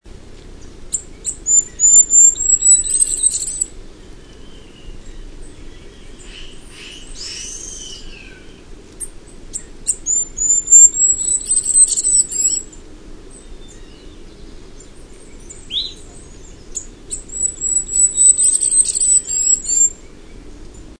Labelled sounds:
Masked Flowerpiercer (Diglossa cyanea)
- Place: Chucho Acha, Peru
- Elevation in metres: 3050
- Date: 2007-05-28